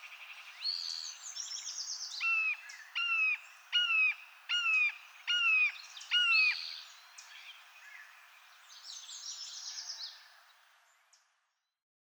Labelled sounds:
Red-shouldered Hawk (Buteo lineatus)
- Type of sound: call